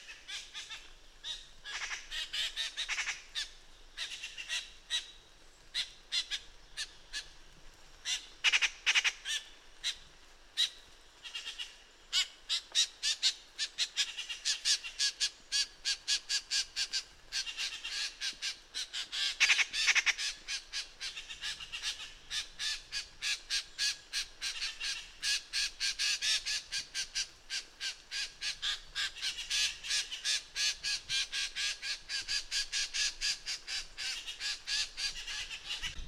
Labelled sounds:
Tufted Jay (Cyanocorax dickeyi)